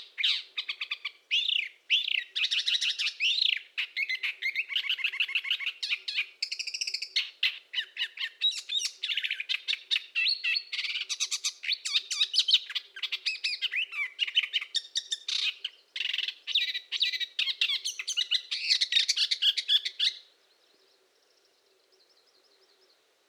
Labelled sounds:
Thick-billed Warbler (Arundinax aedon)
- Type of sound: song